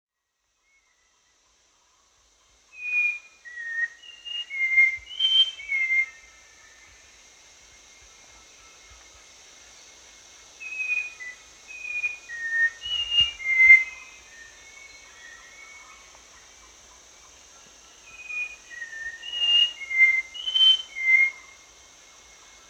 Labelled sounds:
Sooty-capped Babbler (Malacopteron affine)
- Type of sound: song
- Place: Danum Valley, Sabah, Borneo, Malaysia
- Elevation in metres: 240